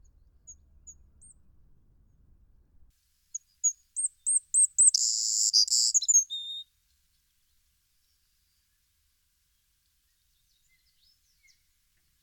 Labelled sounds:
Savannah Sparrow (Passerculus sandwichensis)
- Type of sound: song
- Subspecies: atratus
- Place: Ahome, Sinaloa, Mexico
- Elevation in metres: 0
- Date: 2020-03-17 09:00